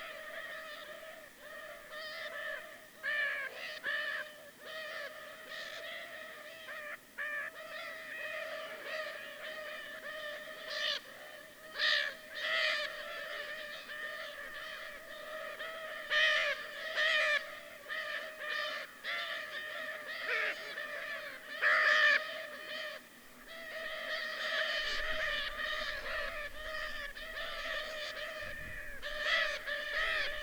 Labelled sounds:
Lear's Macaw (Anodorhynchus leari)
- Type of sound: call